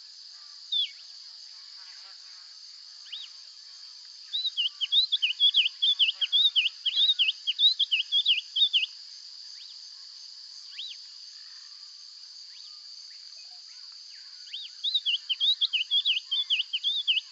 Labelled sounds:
Plumbeous Seedeater (Sporophila plumbea)